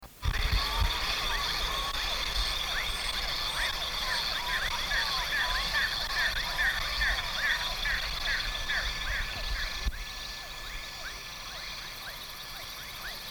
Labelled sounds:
Giant Snipe (Gallinago undulata)
- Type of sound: song
- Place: Aguara Nu, Paraguay
- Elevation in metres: 440
- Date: 1997-11-28 20:00